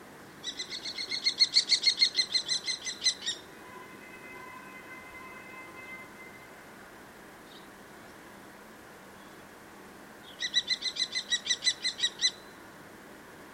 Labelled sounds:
Common Kestrel (Falco tinnunculus)
- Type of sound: flight call
- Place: Berlin-Kreuzberg, Germany
- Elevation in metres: 40
- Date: 2022-07-22 11:15
- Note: A Common kestrel (Falco tinnunculus) calls. Urban enviroment with maple, poplar, basswood and plane trees, and also some bushes and lawns. Feeding place covered with gravel. 24°C, light wind nw, overcast. WS853. Gain: 12 dB; NR: -6 dB; LPF: No; HPF: No